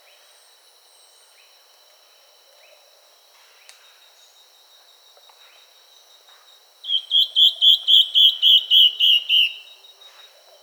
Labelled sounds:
Black-faced Antbird (Myrmoborus myotherinus)
- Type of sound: song